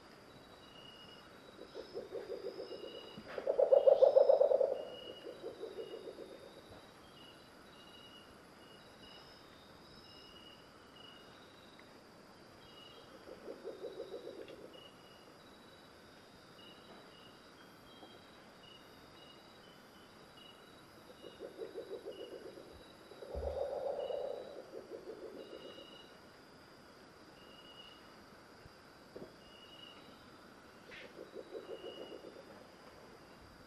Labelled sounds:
Band-bellied Owl (Pulsatrix melanota)
- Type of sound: song
- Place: Rio Bigal Biological Reserve, Orellana, Ecuador
- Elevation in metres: 950
- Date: 2014-11-30 20:00